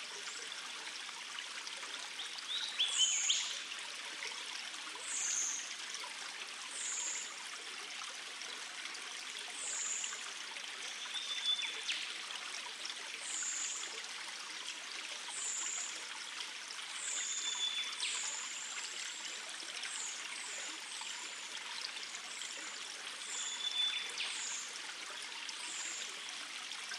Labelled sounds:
Bassian Thrush (Zoothera lunulata)